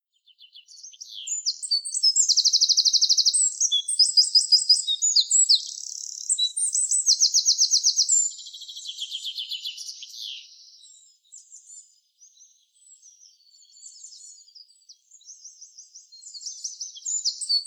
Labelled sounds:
Eurasian Wren (Troglodytes troglodytes)
- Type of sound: song
- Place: Essen-Werden, Ruhrgebiet, Nordrhein-Westfalen, Germany
- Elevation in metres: 50
- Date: 2015-05-03 05:18